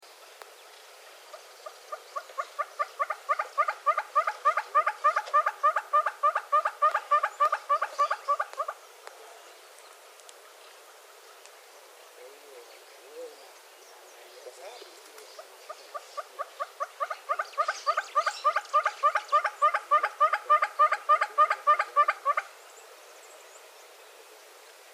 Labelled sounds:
Northern Red-billed Hornbill (Tockus erythrorhynchus)
- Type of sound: call
- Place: Aruba Dam, Tsavo East, Kenya
- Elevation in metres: 440
- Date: 2016-11-20 11:20